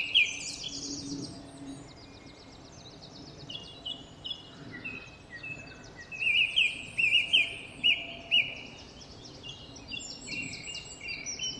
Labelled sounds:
Song Thrush (Turdus philomelos)
- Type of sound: song